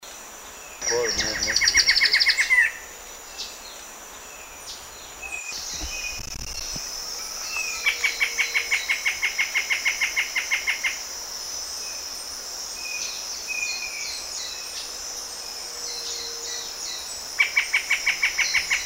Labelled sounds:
Black-hooded Antshrike (Thamnophilus bridgesi)
- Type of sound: song
- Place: Bosque del Rio Tigre Lodge, Osa Peninsula, Costa Rica
- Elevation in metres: 130
- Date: 2014-01-20 07:30